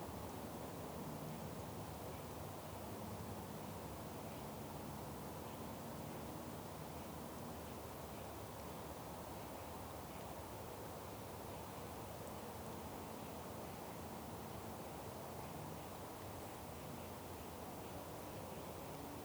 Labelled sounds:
Eurasian Jay (Garrulus glandarius)
- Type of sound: call